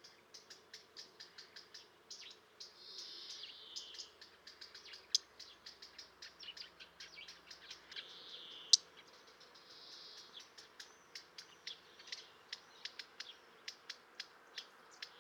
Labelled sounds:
Common Redstart (Phoenicurus phoenicurus)
- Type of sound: begging call
- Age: juvenile
- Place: Källedalen, Fröstorp, Tibro, Västergötland, Sweden
- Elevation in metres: 140
- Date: 2015-06-21 10:35
- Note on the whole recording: Female alarm in background, and att end in front